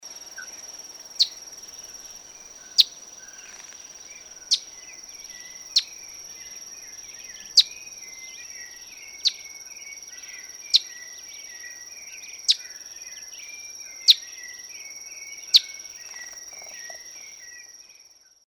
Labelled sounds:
Ruby-crowned Tanager (Tachyphonus coronatus)
- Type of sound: call
- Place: Estrada da Graciosa, Paraná state, Brazil
- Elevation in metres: 875
- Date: 2002-12-02 08:46
- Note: Montane scrub. Male